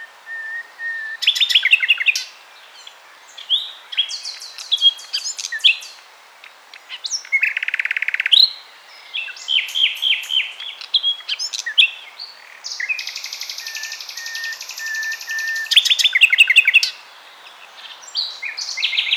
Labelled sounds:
Common Nightingale (Luscinia megarhynchos)
- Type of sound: song